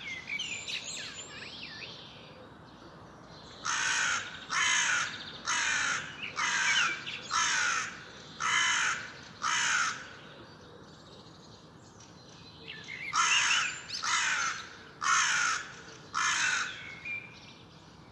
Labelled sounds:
Hooded Crow (Corvus cornix)
- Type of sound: alarm call